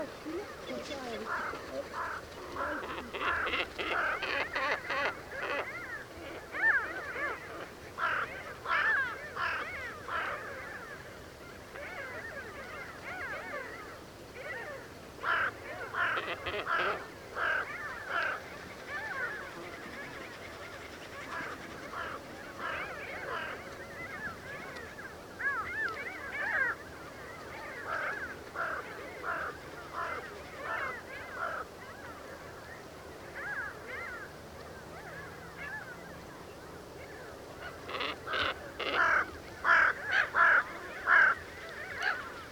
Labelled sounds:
Glossy Ibis (Plegadis falcinellus)
- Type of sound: call, flight call
- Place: Camargue Natural Regional Park (near Arles), Bouches-du-Rhône, Provence-Alpes-Côte d'Azur, France
- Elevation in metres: 0
- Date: 2021-03-28 12:30
- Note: Doing this call when it flies off